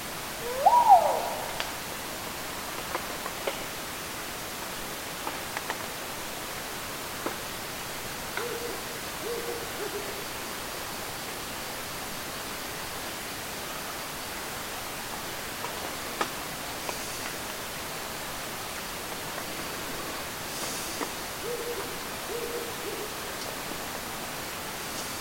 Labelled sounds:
African Wood Owl (Strix woodfordii)
- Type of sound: call